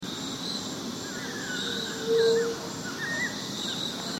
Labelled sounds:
White-tipped Dove (Leptotila verreauxi)
- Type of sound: song
- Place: Golfito, Puntarenas, Costa Rica
- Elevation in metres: 70
- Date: 2012-08-16 15:00